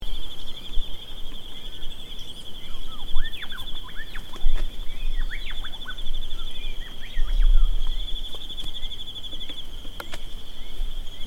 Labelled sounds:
Whiskered Wren (Pheugopedius mystacalis)
- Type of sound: song
- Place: Heliconia, Antioquia, Colombia
- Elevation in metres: 1900
- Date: 2017-07-01 07:00
- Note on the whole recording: Same male as XC457553. Continuation of the sequence